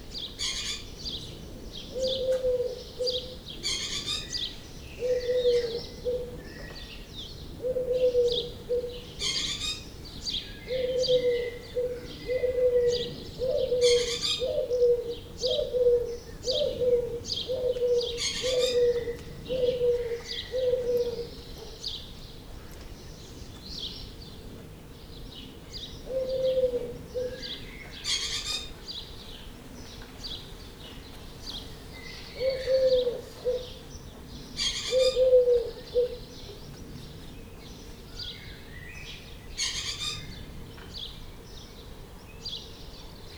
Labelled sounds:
Eurasian Collared Dove (Streptopelia decaocto)